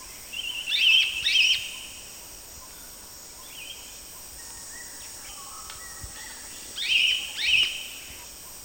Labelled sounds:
Large Cuckooshrike (Coracina macei)
- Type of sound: flight call
- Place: Mae Ping National Park (Thung Kik), Li District, Lamphun, Thailand
- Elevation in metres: 550
- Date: 2014-03-09 08:00